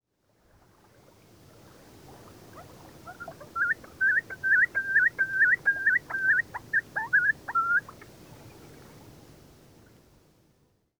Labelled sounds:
Eurasian Whimbrel (Numenius phaeopus)
- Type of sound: song
- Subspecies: variegatus
- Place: Jiuduansha Wetland National Nature Reserve, Shanghai, China
- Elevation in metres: 0
- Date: 2023-09-08 14:47